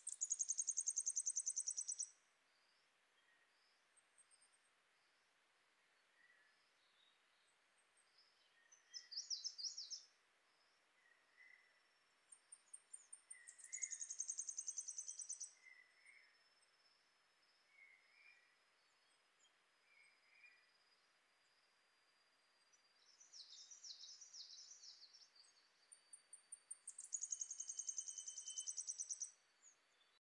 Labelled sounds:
Gansu Leaf Warbler (Phylloscopus kansuensis)
- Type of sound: song